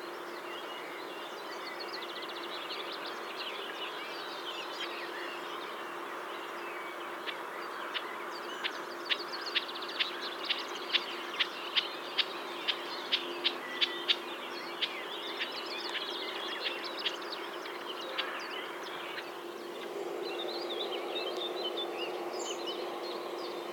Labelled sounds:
Garden Warbler (Sylvia borin)